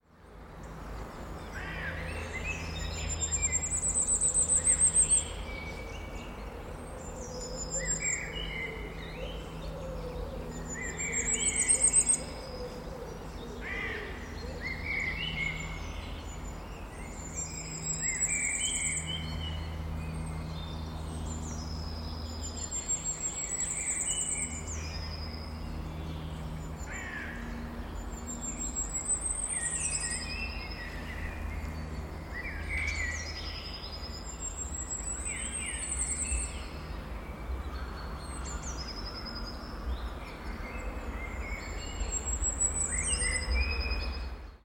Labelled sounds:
Common Firecrest (Regulus ignicapilla)
- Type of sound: song
- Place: Berlin, Berlin, Germany
- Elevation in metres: 70
- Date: 2011-04-15 00:00